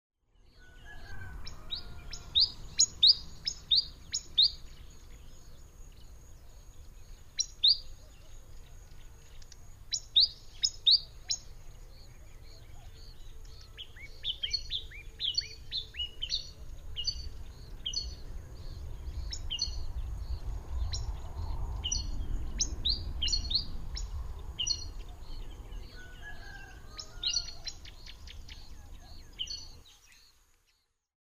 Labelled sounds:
Red-faced Cisticola (Cisticola erythrops)
- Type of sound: song
- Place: Farmland west of Soroti, Uganda
- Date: 2022-06-15 06:30